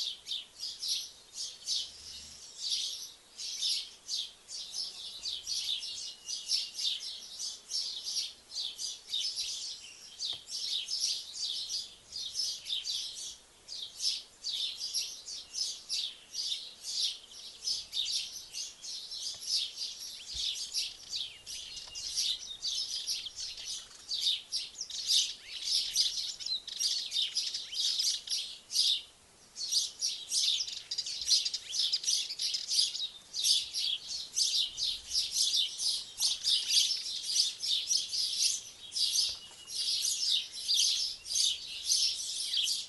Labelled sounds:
House Sparrow (Passer domesticus)